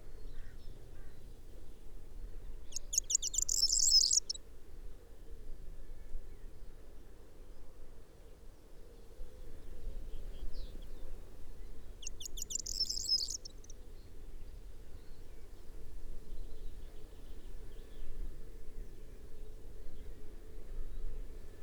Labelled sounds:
Corn Bunting (Emberiza calandra)
- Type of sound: song
- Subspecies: calandra
- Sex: male
- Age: adult
- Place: Ryedale District (near West Lutton), North Yorkshire, England, United Kingdom
- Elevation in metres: 120
- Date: 2022-07-06 06:21